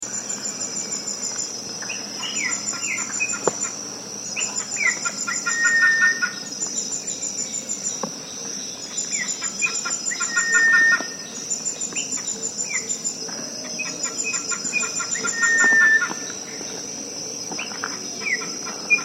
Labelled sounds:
Brown Illadopsis (Illadopsis fulvescens)
- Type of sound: call, song
- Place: Bobiri Butterfly Reserve, Ghana
- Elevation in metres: 220
- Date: 2014-03-07 10:00